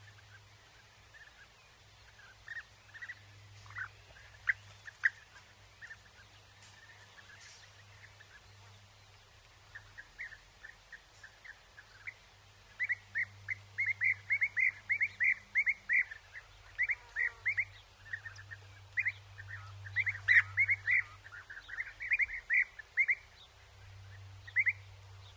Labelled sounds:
European Bee-eater (Merops apiaster)